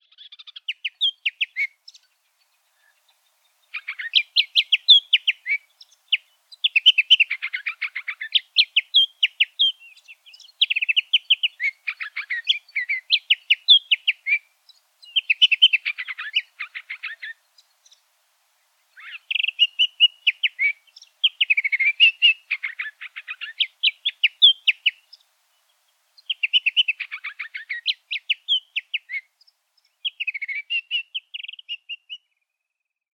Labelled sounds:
Chestnut-vented Warbler (Curruca subcoerulea)
- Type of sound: call
- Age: adult
- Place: City of Matlosana (near Klerksdorp), Southern DC, North West, South Africa
- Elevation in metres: 1400
- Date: 2021-10-17 10:00
- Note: Calling from scattered thorn trees